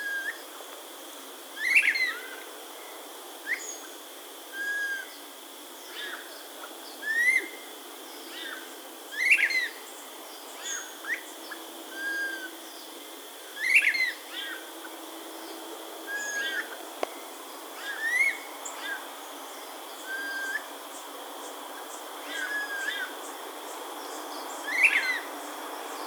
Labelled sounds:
Swainson's Flycatcher (Myiarchus swainsoni)
- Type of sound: song